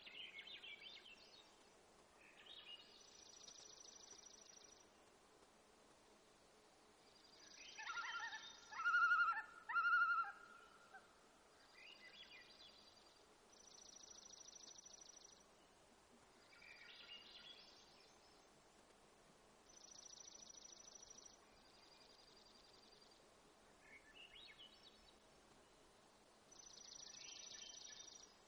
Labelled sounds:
Common Loon (Gavia immer)
- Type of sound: call